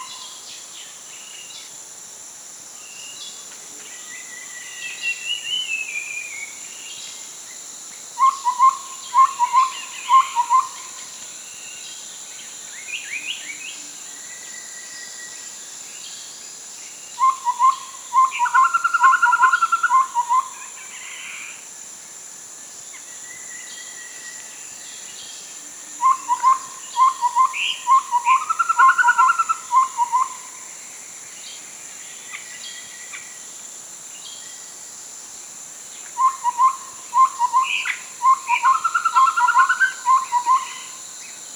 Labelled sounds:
Chestnut-rumped Babbler (Stachyris maculata)